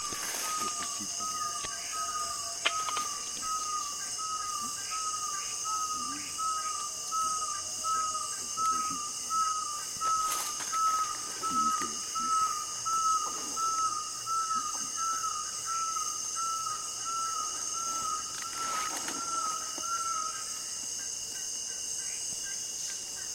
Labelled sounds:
Olive Long-tailed Cuckoo (Cercococcyx olivinus)
- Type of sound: call, song
- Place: Walk into 'Abrafo forest'. From track W of R82. Near Odumase Abrafo. Near Kakum NP, Twifo, Central, Ghana
- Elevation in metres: 190
- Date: 2017-11-25 16:46
- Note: Long call/song